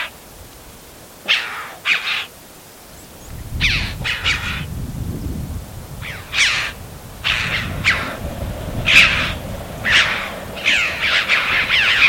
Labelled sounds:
Red-billed Chough (Pyrrhocorax pyrrhocorax)